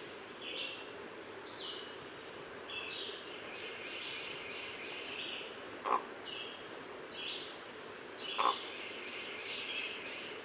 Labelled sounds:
Northern Raven (Corvus corax)